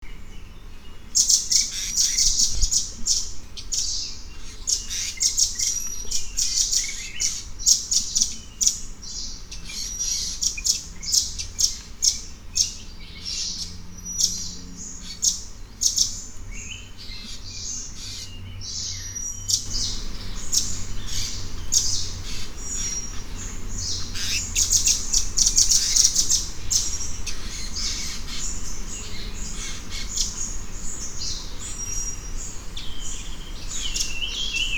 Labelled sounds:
Velvet-fronted Nuthatch (Sitta frontalis)
- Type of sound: call
- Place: Tambdi Surla, Bhagwan Mahaveer Wildlife Sanctuary, Goa, India
- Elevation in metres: 190
- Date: 2013-11-26 06:35